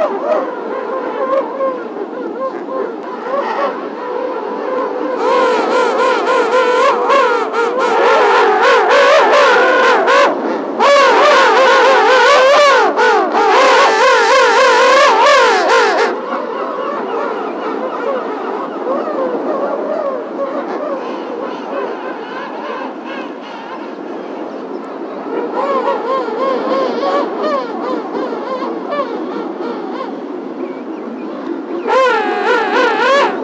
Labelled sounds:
King Penguin (Aptenodytes patagonicus)
- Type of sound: call